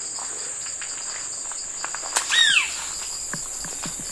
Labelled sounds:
Blue-winged Pitta (Pitta moluccensis)
- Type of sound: call
- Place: Air Hitam Dalum, Perak, Malaysia
- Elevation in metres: 20
- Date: 2013-09-01 11:00